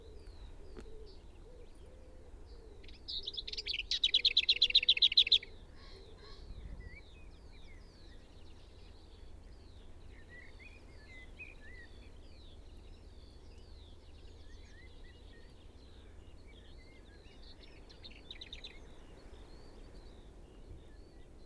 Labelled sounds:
Lesser Whitethroat (Curruca curruca)
- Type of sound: song
- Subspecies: curruca
- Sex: male
- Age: adult
- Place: Ryedale District (near West Lutton), North Yorkshire, England, United Kingdom
- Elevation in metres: 100
- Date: 2021-05-11 07:45